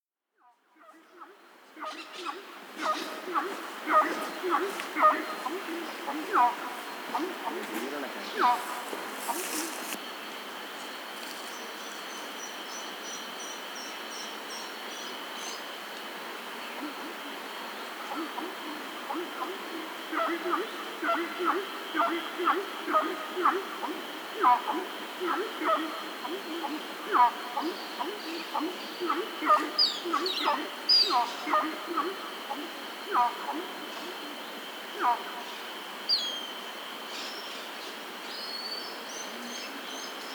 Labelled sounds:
Horned Screamer (Anhima cornuta)
- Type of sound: song
- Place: Finca La Envidia, Vereda Puna Puna, Tame, Arauca, Colombia
- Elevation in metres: 305
- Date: 2015-04-01 08:20
- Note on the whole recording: ID accurancy: 100%. Habitat: Second growth forest border near to Rio Puna Puna. Distance to mic: 100 m. Tascam DR-100MKII, Sennheiser ME66. Reference: 150401_0005